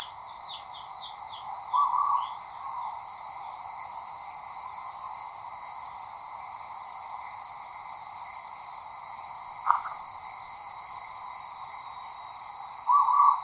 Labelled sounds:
Red Junglefowl (Gallus gallus)
- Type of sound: call
- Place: Ilvualam gardens, Vanuatu
- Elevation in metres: 55
- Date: 2020-12-17 04:52